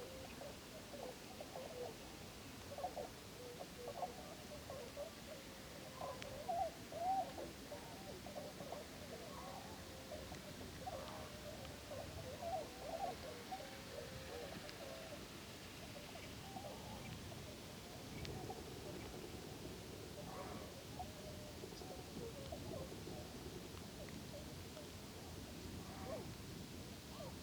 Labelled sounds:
Tundra Swan (Cygnus columbianus)
- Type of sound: song